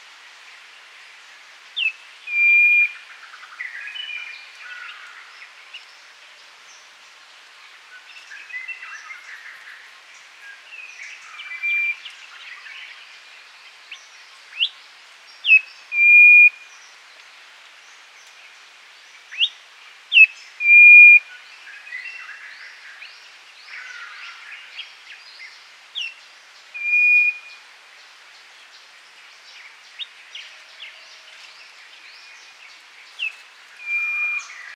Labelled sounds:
Pale-breasted Illadopsis (Illadopsis rufipennis)
- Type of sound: song